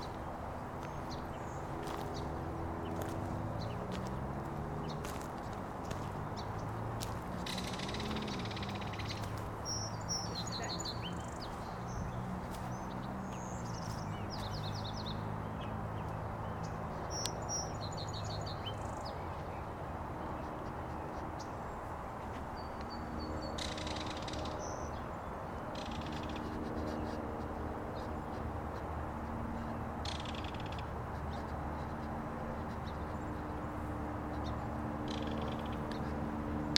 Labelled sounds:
Belted Kingfisher (Megaceryle alcyon)
- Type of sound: flight call